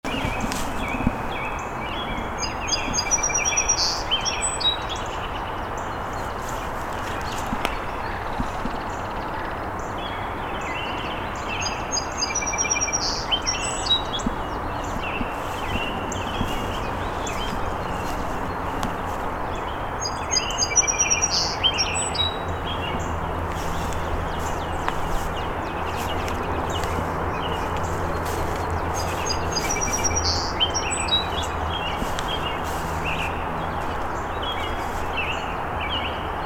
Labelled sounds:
Song Sparrow (Melospiza melodia)
- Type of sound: song
- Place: Crum Woods meadow, Swarthmore College, Swarthmore, Delaware County, Pennsylvania, United States
- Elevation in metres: 20
- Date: 2017-04-08 07:30
- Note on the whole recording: 1 presumed male, territorial singing atop a sapling perhaps 10' high. song very different from #2 that was singing atop a sapling maybe 50 yards away